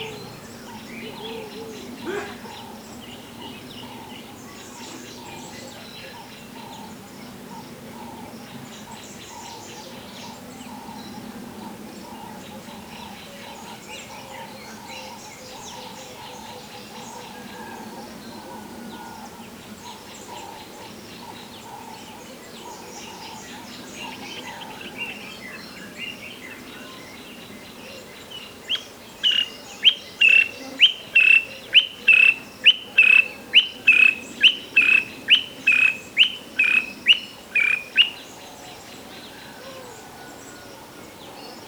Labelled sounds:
Greater Honeyguide (Indicator indicator)
- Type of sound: song